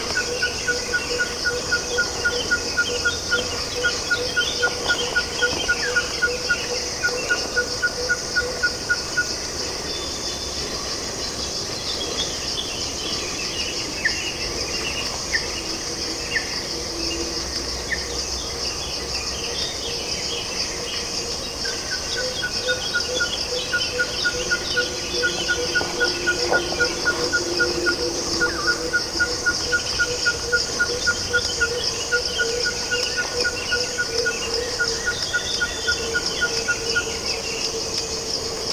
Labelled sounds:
Yellow-throated Tinkerbird (Pogoniulus subsulphureus)
- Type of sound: call
- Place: Bobiri Butterfly Sanctuary, Kubease, Ejisu-Juaben, Ashanti Region, Ghana
- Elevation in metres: 260
- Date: 2018-05-27 08:30